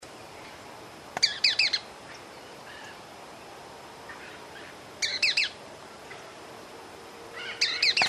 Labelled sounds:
Mouse-colored Tyrannulet (Phaeomyias murina)
- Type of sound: song
- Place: Sede campestre da ADUFG, Hidrolândia, Goiás, Brazil
- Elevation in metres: 750
- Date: 2017-08-03 06:56